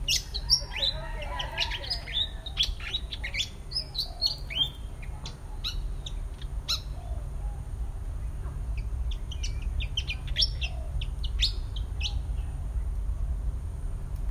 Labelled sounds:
Malaysian Pied Fantail (Rhipidura javanica)
- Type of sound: song
- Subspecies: longicauda
- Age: adult
- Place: Singapore Botanic Gardens, Singapore
- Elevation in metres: 20
- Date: 2021-10-24 09:30